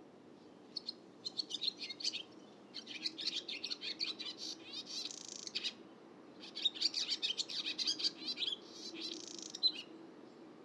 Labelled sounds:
Barn Swallow (Hirundo rustica)
- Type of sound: song